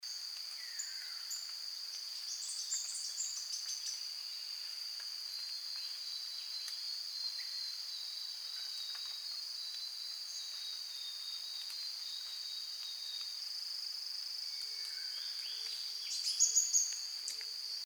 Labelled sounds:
Mid-mountain Berrypecker (Melanocharis longicauda)
- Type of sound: call
- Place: Hingk, Manokwari Regency, West Papua, Indonesia
- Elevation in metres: 1800
- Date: 2018-11-29 10:24